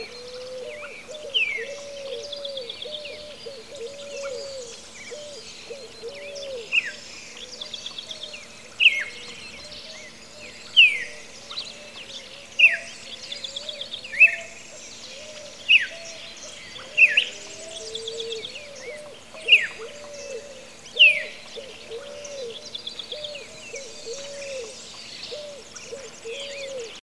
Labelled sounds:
Red-crested Cardinal (Paroaria coronata)
- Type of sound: song